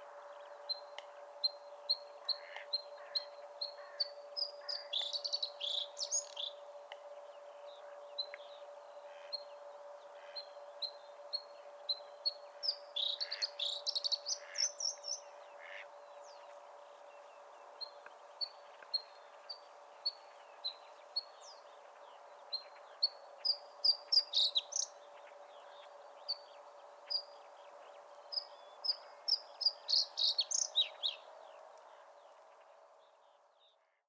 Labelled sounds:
Bluethroat (Luscinia svecica)
- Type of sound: song